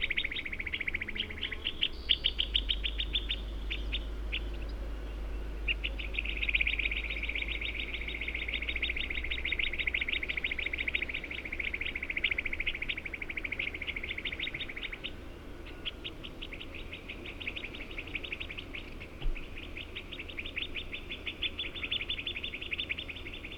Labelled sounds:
Eastern Rock Nuthatch (Sitta tephronota)
- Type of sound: song